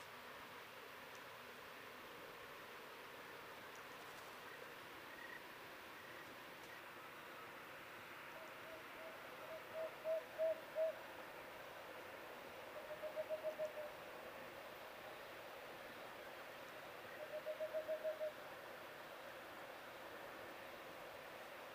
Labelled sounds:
Whiskered Screech Owl (Megascops trichopsis)
- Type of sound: song